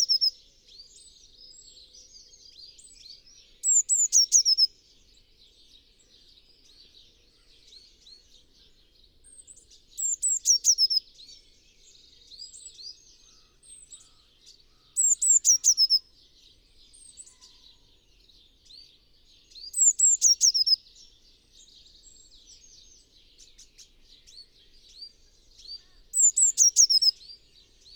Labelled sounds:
Eurasian Blue Tit (Cyanistes caeruleus)